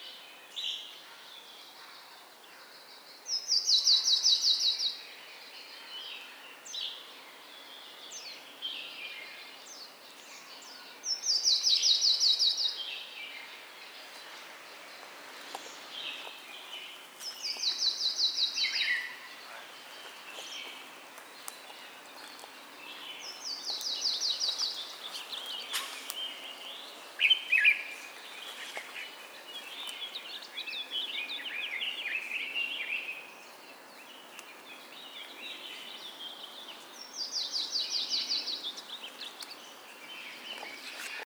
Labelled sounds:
Oahu Amakihi (Chlorodrepanis flava)
- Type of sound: song